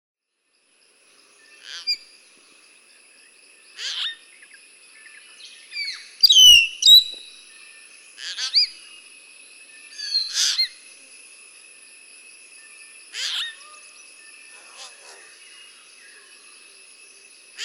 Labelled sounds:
Southern Hill Myna (Gracula indica)
- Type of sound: call
- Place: Idamalayer Dam Road, Idukki County, Kerala, India
- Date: 2017-04-10 8:30